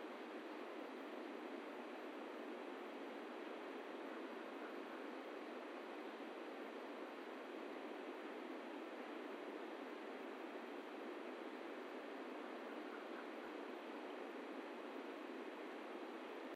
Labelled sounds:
Mountain Peacock-Pheasant (Polyplectron inopinatum)
- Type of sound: call